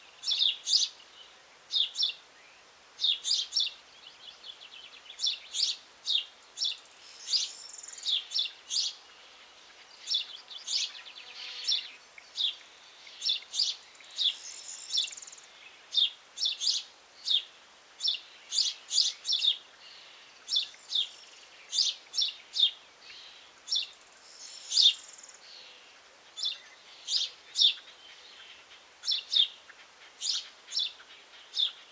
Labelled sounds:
House Sparrow (Passer domesticus)
- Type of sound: call
- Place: Valle del Guadiato (near Villaviciosa de Córdoba), Córdoba, Andalucía, Spain
- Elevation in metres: 320
- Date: 2019-05-20